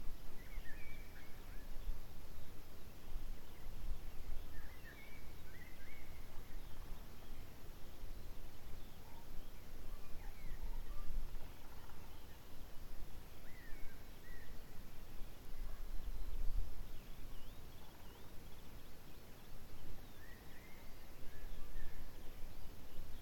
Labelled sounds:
Eurasian Skylark (Alauda arvensis)
- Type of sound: song
- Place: Celle (near Faßberg), Niedersachsen, Germany
- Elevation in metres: 90
- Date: 2021-03-20 07:30